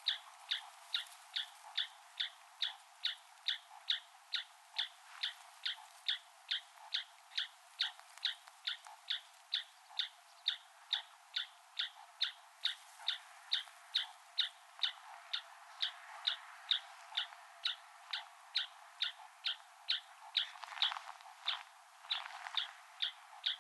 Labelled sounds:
Neblina Tapaculo (Scytalopus altirostris)
- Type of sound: song